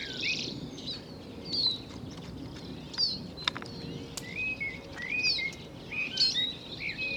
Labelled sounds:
Eurasian Siskin (Spinus spinus)
- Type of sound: call, song
- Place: Marly-le-Roi, Yvelines, Île-de-France, France
- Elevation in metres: 130
- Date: 2018-03-17 09:00